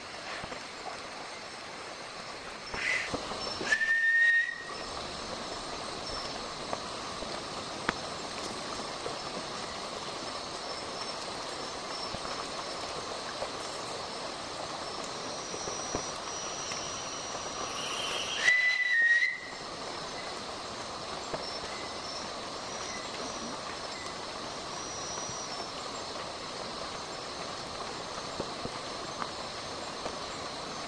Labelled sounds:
Solomons Frogmouth (Rigidipenna inexpectata)
- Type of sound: call, imitation of whistled call
- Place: Tiratonga village, Isabel Province, Solomon Islands
- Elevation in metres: 500
- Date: 2015-05-23 21:30
- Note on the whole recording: One of the great prizes from Tirotonga, apparently the first night we were there one came in by one of the village houses but no-one wanted to disturb us! Anyway, next evening we waited for the heavy rain to stop, and went down to the site about 2100. Here I got distracted by frogs calling in response to the guide boys whistling, but eventually we did hear a response and the bird came gradually closer, enabling me to get tape of both the whistled call and the longer call series. Interestingly, the local boys did not want me to play tape, they were adamant the constant whistling would work, and the bird certainly came close several times but stayed out of view. Around 2300 after 2 hours of continually whistling for the bird, I declared enough and we started off up the track, only to get called back as the Frogmouth had now come into the mango tree right at the edge! The local lad Casper kept up his single whistle for about 90 minutes before we got any response,and eventually his single whistled call got various response including this series. We saw the bird not long after an epic duel! No actual playback used The local lad whistles (9) are at 3 s 18 s 37 s 55 s 1m 08s 1min 19s 1min 30sec 1min 38 and 1 min 57